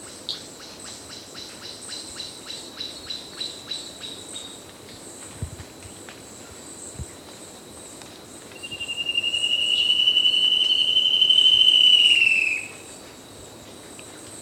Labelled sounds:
Spot-backed Antshrike (Hypoedaleus guttatus)